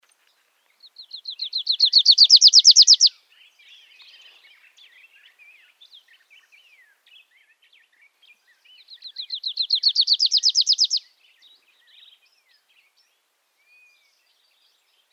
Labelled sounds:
Grace's Warbler (Setophaga graciae)
- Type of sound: call, song
- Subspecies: graciae
- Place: Rucker Canyon, Chiricahua Mountains, United States
- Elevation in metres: 1800
- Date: 2016-05-29 06:54
- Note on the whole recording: singing near its foraging mate in a pine